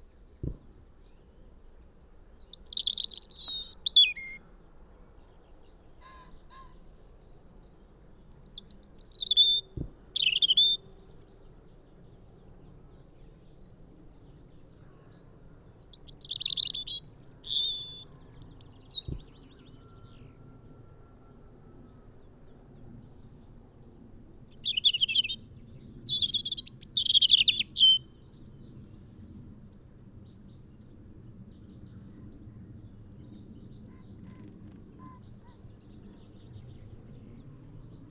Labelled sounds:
European Robin (Erithacus rubecula)
- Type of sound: song